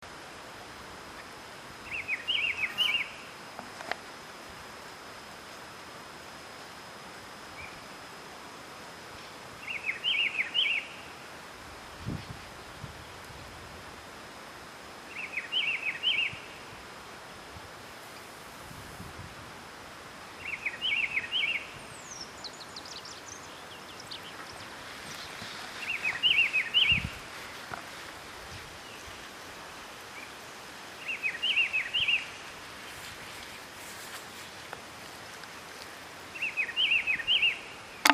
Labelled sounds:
Rufous-browed Peppershrike (Cyclarhis gujanensis)
- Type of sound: call
- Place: Palma Sola, Santa Catarina, Brazil
- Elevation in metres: 850
- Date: 2013-09-12 11:30